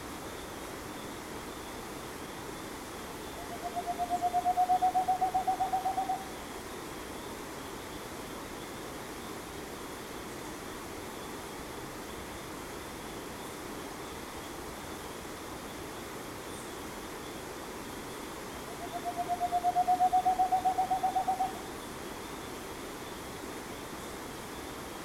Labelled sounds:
Moustached Antpitta (Grallaria alleni)
- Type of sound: song